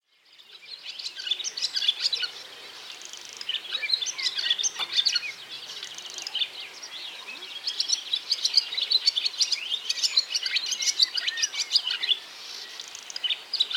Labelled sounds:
Barn Swallow (Hirundo rustica)
- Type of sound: song
- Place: Gänsbrunnen, Thal District, Canton of Solothurn, Switzerland
- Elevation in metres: 950
- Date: 2017-05-14 08:16